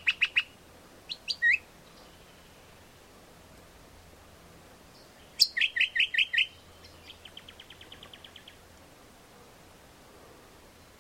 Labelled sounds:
Brown Honeyeater (Lichmera indistincta)
- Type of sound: song